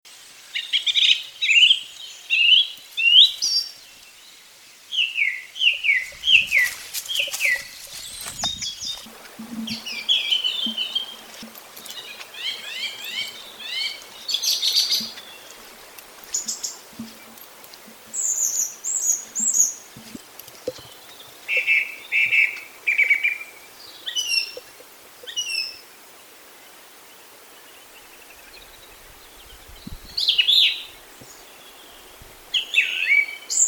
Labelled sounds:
Song Thrush (Turdus philomelos)
- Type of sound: song
- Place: Dune reserve near Castricum, Noord-Holland, Netherlands
- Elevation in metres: 0